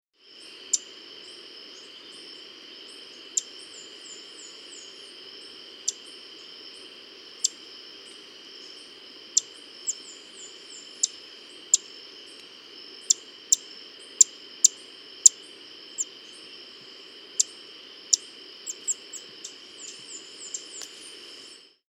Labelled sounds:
Tropical Parula (Setophaga pitiayumi)
- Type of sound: call
- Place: area around Kiri lodge near Tapantí NP, Cartago, Costa Rica
- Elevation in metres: 1200
- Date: 2010-03-15 17:30